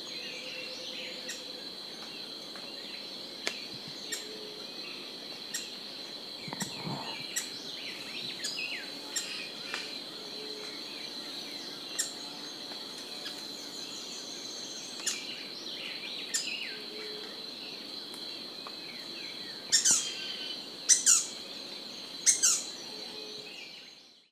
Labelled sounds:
Slaty-capped Flycatcher (Leptopogon superciliaris)